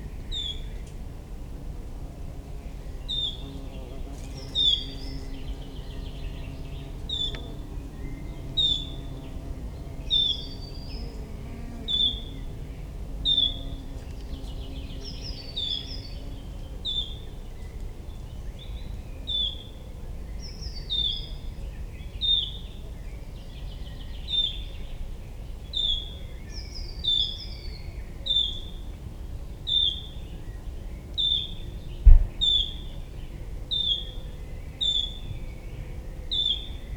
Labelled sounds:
Wood Warbler (Phylloscopus sibilatrix)
- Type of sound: call